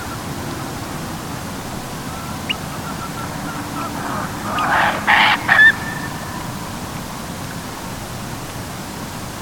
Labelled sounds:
Eurasian Curlew (Numenius arquata)
- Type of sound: call, husky calls
- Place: Ireland (near Ballyvoge), Cork, County Cork, Ireland
- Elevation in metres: 50
- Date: 2021-07-29 02:00